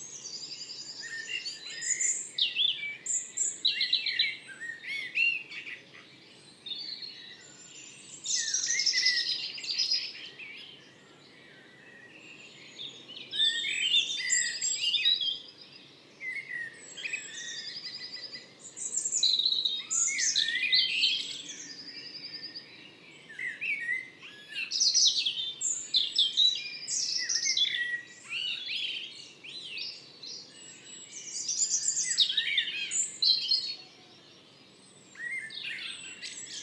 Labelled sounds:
European Robin (Erithacus rubecula)
- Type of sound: song